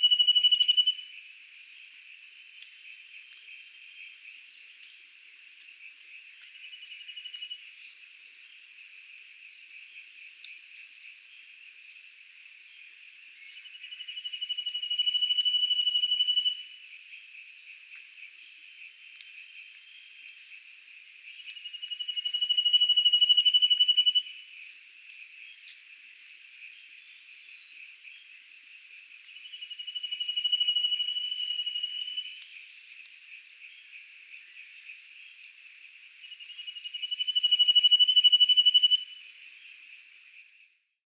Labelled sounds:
Trilling Cisticola (Cisticola woosnami)
- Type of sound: song